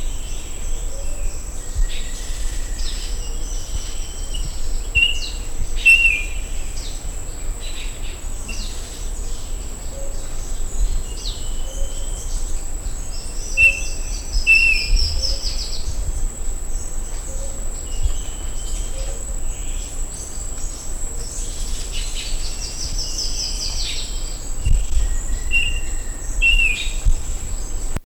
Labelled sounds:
Kastanjeryggmaurfugl (Myrmeciza exsul)
- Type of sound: song